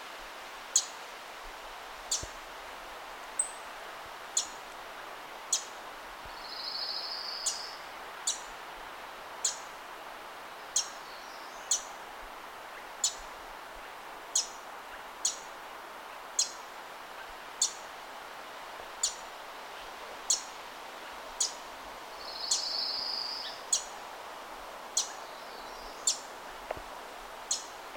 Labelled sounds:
Wilson's Warbler (Cardellina pusilla)
- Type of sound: call